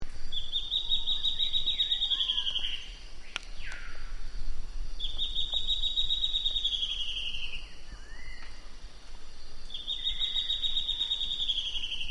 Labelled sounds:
Rufous-faced Antbird (Myrmelastes rufifacies)
- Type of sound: song
- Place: Cristalino Jungle Lodge, MT, Brazil
- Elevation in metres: 260
- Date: 2011-09-12 06:00
- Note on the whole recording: Natural song. Terra firme forest